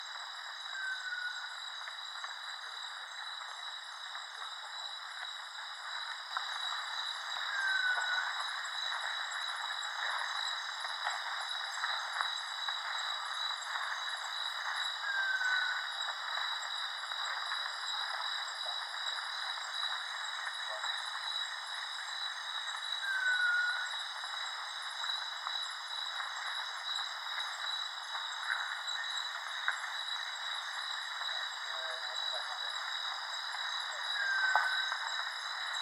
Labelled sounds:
Blyth's Frogmouth (Batrachostomus affinis)
- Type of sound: call
- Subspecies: affinis
- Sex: male
- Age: adult
- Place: Panti Bird Sanctuary, Johor, Malaysia
- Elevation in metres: 10
- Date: 2023-06-11 06:00
- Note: Male whistling in response to playback of female calls